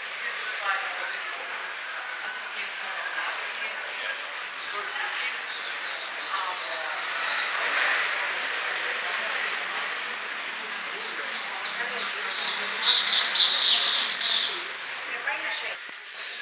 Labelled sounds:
Pallid Swift (Apus pallidus)